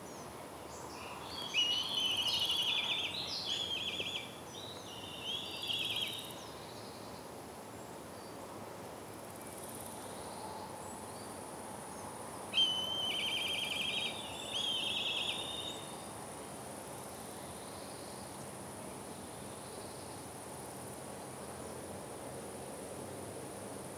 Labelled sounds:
Black Kite (Milvus migrans)
- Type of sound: call